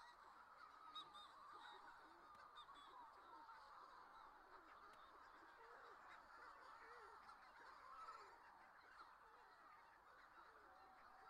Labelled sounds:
Manx Shearwater (Puffinus puffinus)